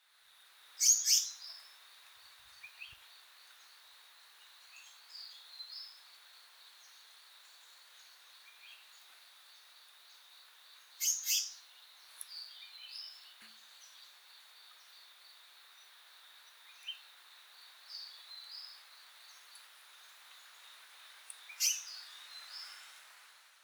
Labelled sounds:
Black-naped Monarch (Hypothymis azurea)
- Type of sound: call
- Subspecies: styani
- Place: Green Climbers Home, Thakhek, Khammouane Province, Laos
- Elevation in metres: 220
- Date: 2020-11-29 06:15